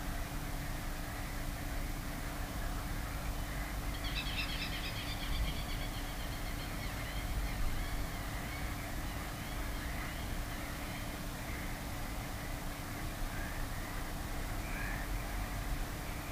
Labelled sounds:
Black-tailed Godwit (Limosa limosa)
- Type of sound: nocturnal flight call, song
- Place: Rochefort, Charente-Maritime, Nouvelle-Aquitaine, France
- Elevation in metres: 10
- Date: 2024-03-20 20:30
- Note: urban habitat, song from a nocturnal migrant